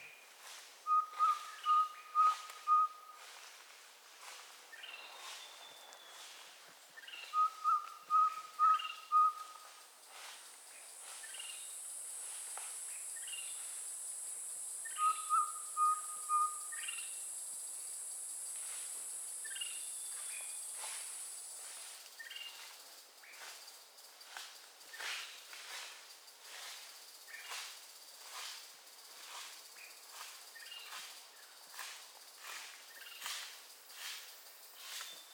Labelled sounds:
Subtropical Pygmy Owl (Glaucidium parkeri)
- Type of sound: song